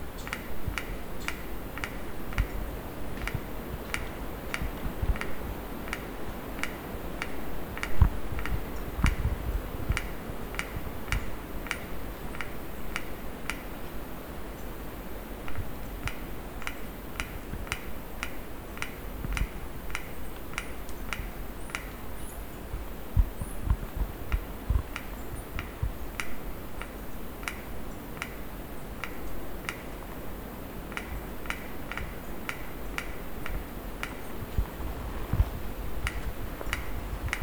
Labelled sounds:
Horned Guan (Oreophasis derbianus)
- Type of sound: alarm call